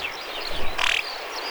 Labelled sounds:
Ring Ouzel (Turdus torquatus)
- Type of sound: flight call
- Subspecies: torquatus
- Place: Mounthooley, United Kingdom
- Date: 2016-05-08